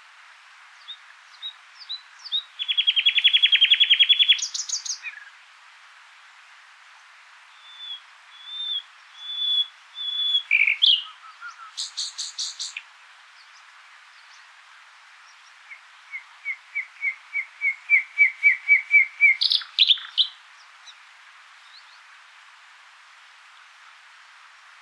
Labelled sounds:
Common Nightingale (Luscinia megarhynchos)
- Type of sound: song